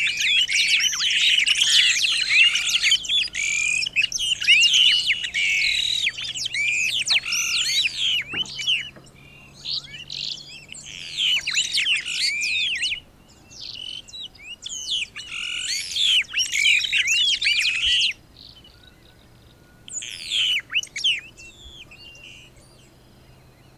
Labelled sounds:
Yellow-rumped Marshbird (Pseudoleistes guirahuro)